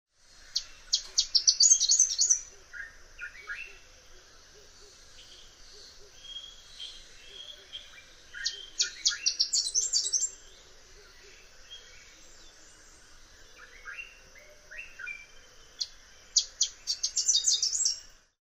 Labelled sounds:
Red-chested Sunbird (Cinnyris erythrocercus)
- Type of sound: song
- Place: Mabira forest, Uganda
- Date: 2022-06-13 06:00